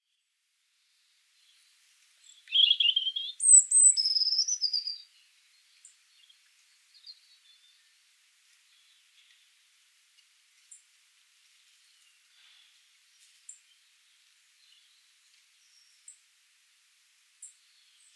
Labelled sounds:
European Robin (Erithacus rubecula)
- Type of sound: song
- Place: La Teste-de-Buch, Gironde, Nouvelle-Aquitaine, France
- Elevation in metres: 0
- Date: 2021-02-27 13:00